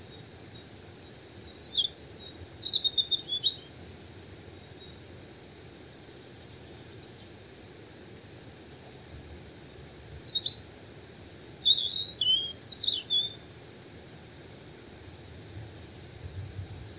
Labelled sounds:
European Robin (Erithacus rubecula)
- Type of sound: song